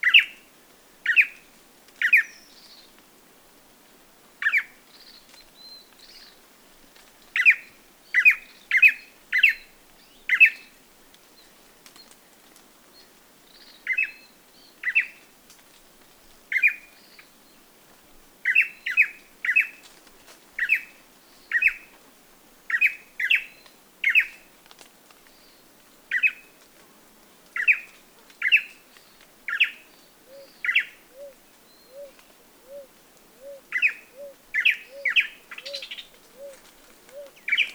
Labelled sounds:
Long-billed Wren (Cantorchilus longirostris)
- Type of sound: chamado